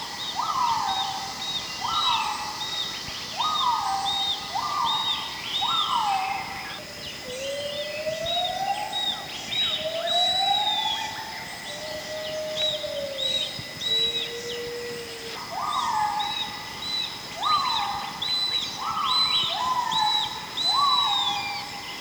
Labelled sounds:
Wallace's Hawk-Eagle (Nisaetus nanus)
- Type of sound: begging call
- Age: juvenile
- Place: Khlong Sok, Phanom District, Surat Thani, Thailand
- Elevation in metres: 90
- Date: 1984-06-13 09:00
- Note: Food begging of almost full-grown fledgling at edge of evergreen forest around burned clearing. White-handed Gibbons in background